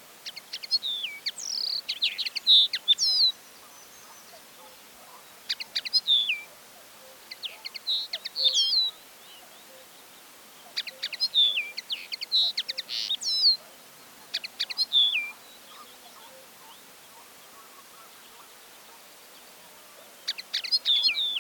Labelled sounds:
Common Linnet (Linaria cannabina)
- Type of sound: song